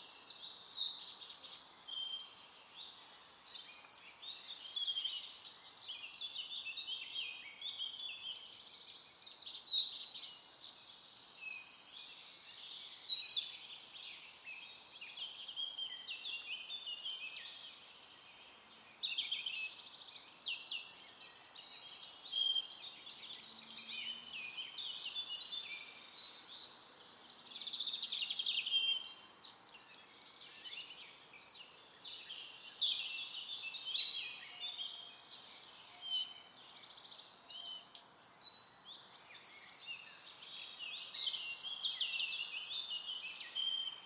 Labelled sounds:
Collared Flycatcher (Ficedula albicollis)